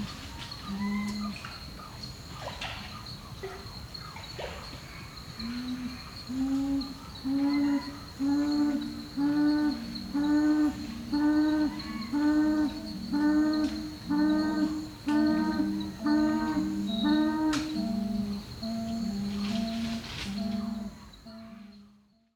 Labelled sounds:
Papuan Frogmouth (Podargus papuensis)
- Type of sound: song